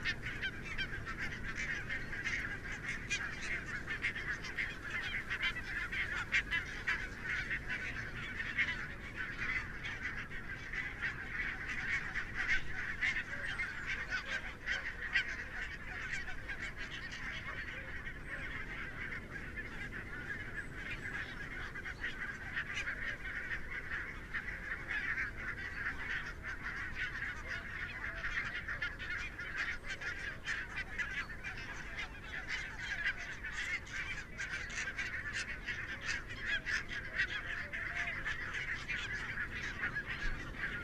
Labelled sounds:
Barnacle Goose (Branta leucopsis)